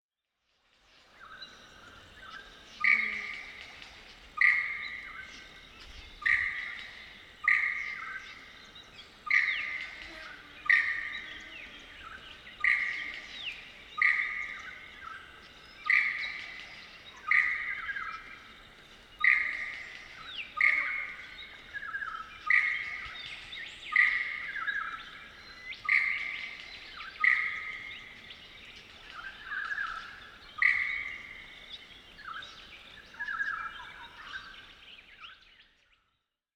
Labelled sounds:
Superb Lyrebird (Menura novaehollandiae)
- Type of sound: call
- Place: Coorongooba campground, Wollemi NP, New South Wales, Australia
- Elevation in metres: 280
- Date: 2013-12-28 08:00